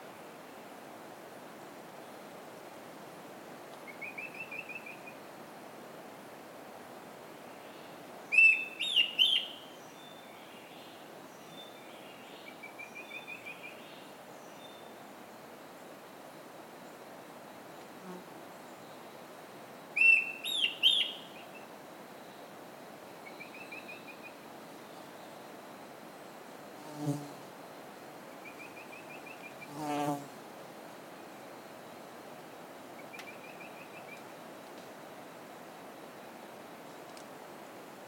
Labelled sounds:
Cundinamarca Antpitta (Grallaria kaestneri)
- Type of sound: song